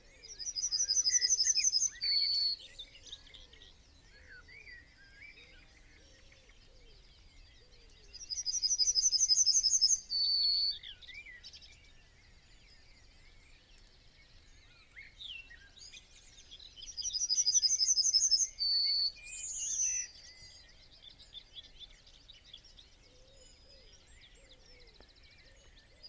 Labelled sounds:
Yellowhammer (Emberiza citrinella)